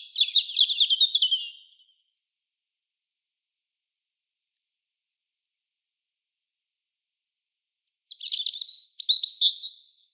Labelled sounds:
European Robin (Erithacus rubecula)
- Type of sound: song